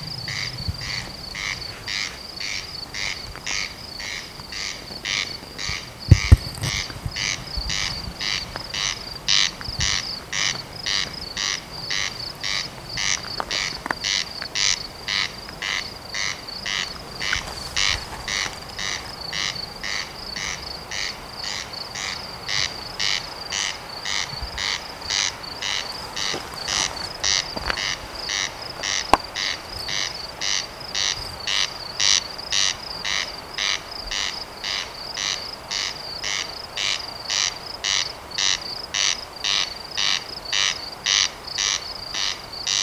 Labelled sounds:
Corn Crake (Crex crex)
- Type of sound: song